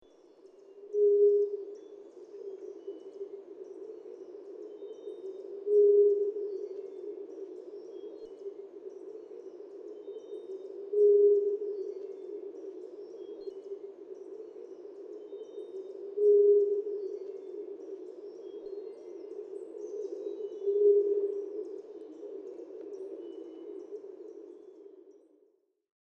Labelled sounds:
Chiriqui Quail-Dove (Zentrygon chiriquensis)
- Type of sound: song
- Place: Finca Lerida, Panama
- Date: 2015-03-04 08:00